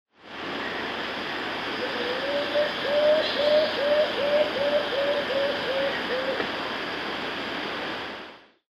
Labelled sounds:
Orange-bellied Fruit Dove (Ptilinopus iozonus)
- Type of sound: call
- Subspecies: iobiensis
- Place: Nena River, West Sepik Province, Papua New Guinea
- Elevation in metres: 340
- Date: 2010-02-05 17:45